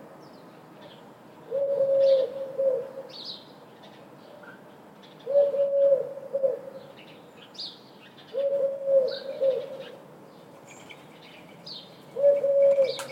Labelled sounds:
Eurasian Collared Dove (Streptopelia decaocto)
- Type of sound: song